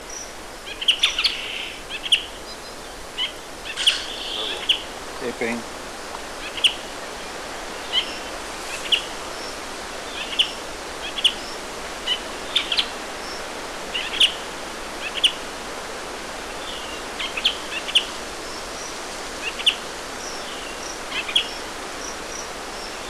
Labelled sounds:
Grey Silky-flycatcher (Ptiliogonys cinereus)
- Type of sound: call
- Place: Cerro El Potosi, Nuevo Leon, Mexico
- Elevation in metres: 2000
- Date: 2000-06-01 14:00
- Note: ID certainty 100%. (Archiv. tape 102 side A track 18 seq. A)